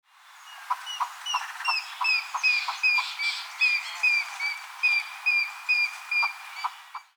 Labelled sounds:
African Grey Hornbill (Lophoceros nasutus)
- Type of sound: call
- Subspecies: nasutus
- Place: Nchorora Spring, Lake Bogoria, Kenya
- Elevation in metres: 1000
- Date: 2018-11-03 11:00